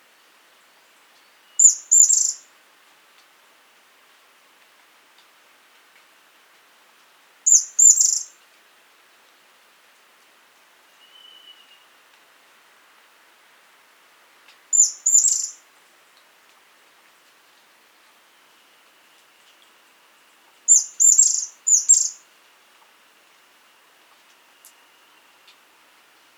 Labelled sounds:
Black-capped Tyrannulet (Phyllomyias nigrocapillus)
- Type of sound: song